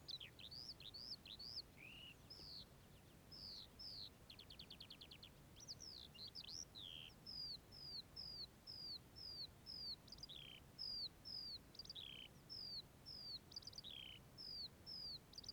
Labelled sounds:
Eurasian Skylark (Alauda arvensis)
- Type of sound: song